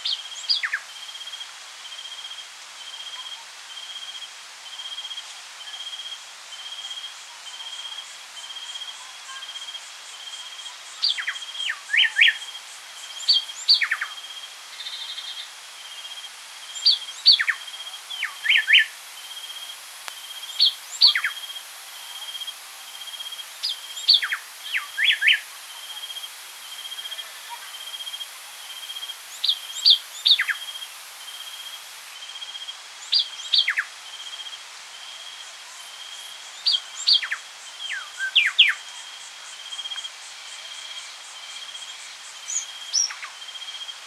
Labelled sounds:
Moustached Wren (Pheugopedius genibarbis)
- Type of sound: song